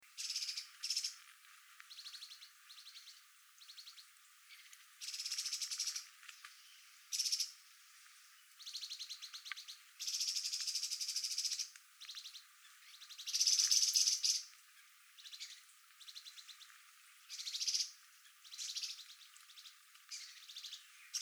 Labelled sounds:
Huet's Fulvetta (Alcippe hueti)
- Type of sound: call
- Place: 梅家坞 (near Hangzhou Shi), Zhejiang Sheng, China
- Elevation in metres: 120
- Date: 2012-05-29 08:30